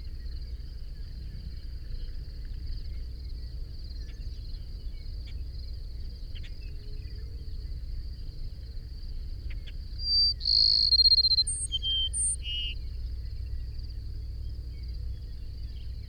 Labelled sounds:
Cassin's Sparrow (Peucaea cassinii)
- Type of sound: song